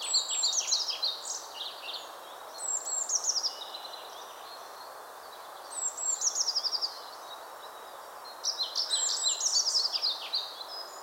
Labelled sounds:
European Pied Flycatcher (Ficedula hypoleuca)
- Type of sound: song